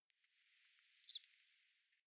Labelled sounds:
Tawny Pipit (Anthus campestris)
- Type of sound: call, flight call
- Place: Weert, Weert, Limburg, Netherlands
- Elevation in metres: 40
- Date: 2020-08-30 10:00